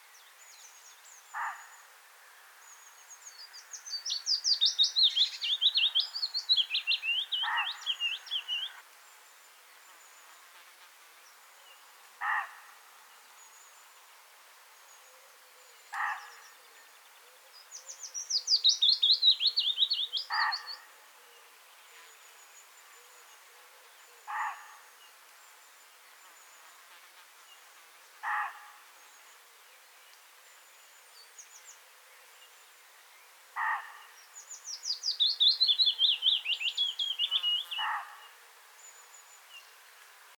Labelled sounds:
Willow Warbler (Phylloscopus trochilus)
- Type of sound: flight call